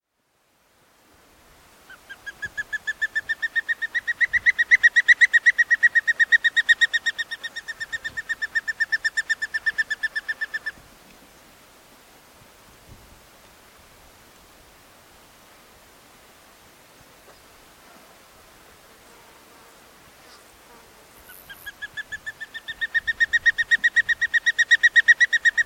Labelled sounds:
Pale Chanting Goshawk (Melierax canorus)
- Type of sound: call
- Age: juvenile
- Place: Near Cradock, Eastern Cape, South Africa
- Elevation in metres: 1300
- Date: 2021-02-10 10:12
- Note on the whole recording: Juvenile calling rom the top of a tree, with one adult and a sub-adult in the approximate vicinity